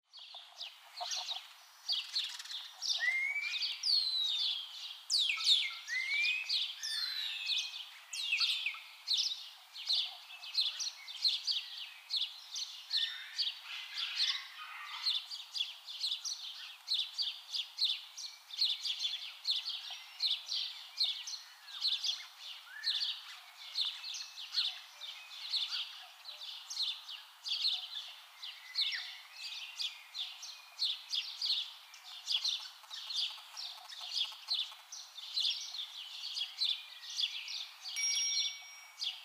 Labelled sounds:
Spotless Starling (Sturnus unicolor)
- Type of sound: song
- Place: Aljarafe (near Aznalcázar), Sevilla, Andalucía, Spain
- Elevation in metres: 0
- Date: 2016-04-03 09:00